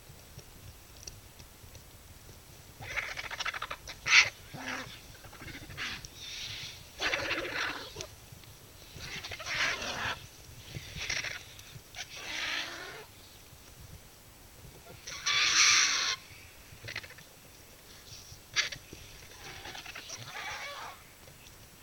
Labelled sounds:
Griffon Vulture (Gyps fulvus)
- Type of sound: call
- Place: Pallars Jussà (near La Torre de Cabdella), Lleida, Catalunya, Spain
- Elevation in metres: 1500
- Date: 2016-10-10 10:00
- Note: Group eating. Sound recorded with a trail camera